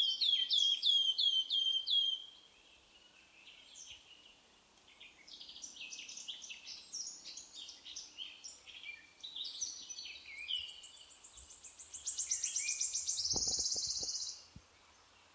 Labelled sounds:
Wood Warbler (Phylloscopus sibilatrix)
- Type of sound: song